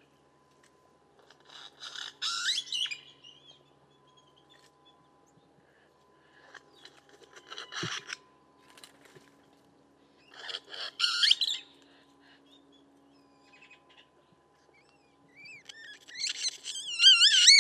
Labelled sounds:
Great-tailed Grackle (Quiscalus mexicanus)